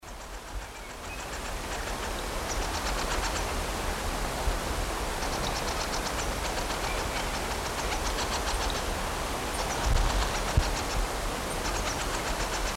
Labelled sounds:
Powerful Woodpecker (Campephilus pollens)
- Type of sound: call
- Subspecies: pollens
- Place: finla la selva, Colombia
- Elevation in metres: 2600
- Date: 1998-07-18 15:30